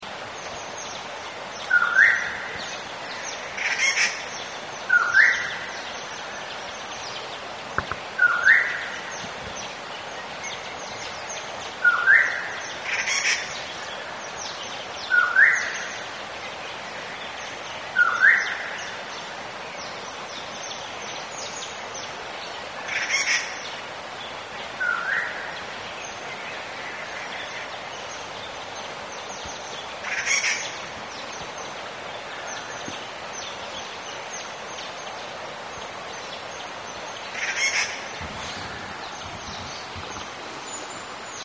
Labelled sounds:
Grey-sided Scimitar Babbler (Erythrogenys swinhoei)
- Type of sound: song
- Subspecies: swinhoei
- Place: Jiuliushan NR, Jiangxi, China
- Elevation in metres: 400
- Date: 2016-01-08 09:30